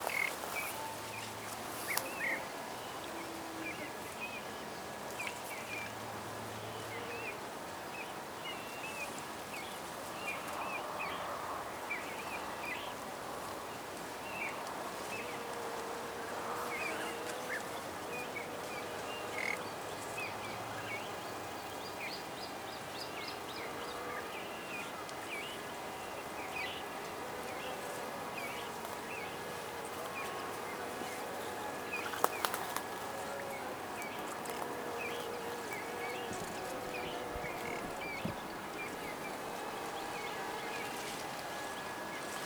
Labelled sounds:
African mole cricket (Gryllotalpa africana)
- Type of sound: calling song
- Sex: male
- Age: adult
- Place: (Extremadura - Cáceres); 2 km W of Miajadas, 2016-07-01 loc 1, Spain
- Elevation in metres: 285
- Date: 2016-07-01 13:23